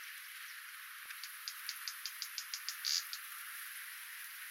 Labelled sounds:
Wren-like Rushbird (Phleocryptes melanops)
- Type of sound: call, song
- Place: Miramar, San Justo Department, Córdoba Province, Argentina
- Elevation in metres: 70
- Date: 2023-08-03 11:30